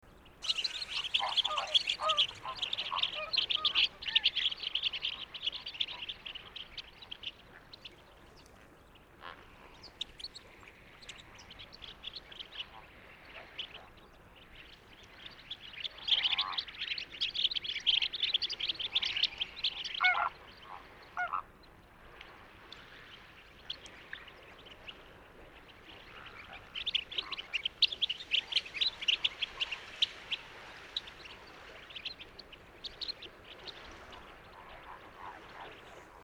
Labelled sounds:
Kittlitz's Plover (Charadrius pecuarius)
- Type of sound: call
- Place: Abiata-Shalla National Park, Ethiopia
- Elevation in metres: 1600
- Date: 2014-12-29 08:05
- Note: calls from a flock of thirty or so birds wheeling over a mudflat adjacent to a large, alkaline lake